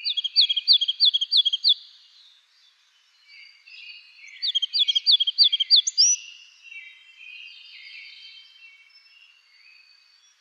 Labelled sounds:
Ruby-crowned Kinglet (Corthylio calendula)
- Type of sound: song